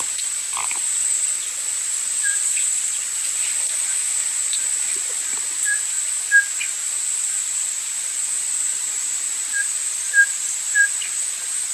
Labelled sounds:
Pale Batis (Batis soror)
- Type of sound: call
- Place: Mahoa, Vilankulo, Inhambane Province, Mozambique
- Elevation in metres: 10
- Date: 2021-05-20 09:45